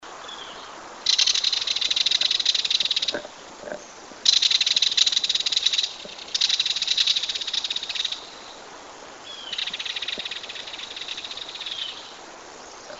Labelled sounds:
Belted Kingfisher (Megaceryle alcyon)
- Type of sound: flight call
- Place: Seven Islands Wildlife Refuge, Knoxville, Tennessee, United States
- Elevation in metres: 100
- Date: 2009-05-18
- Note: Flying around a small tree lined pond